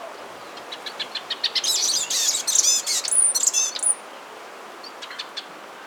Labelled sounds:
Tacazze Sunbird (Nectarinia tacazze)
- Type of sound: song
- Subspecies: jacksoni
- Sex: male
- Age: adult
- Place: Gakawa (near Gitinga Village), Kieni East, Wilaya ya Nyeri, Kenya
- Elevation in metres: 1900
- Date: 2022-08-25 10:30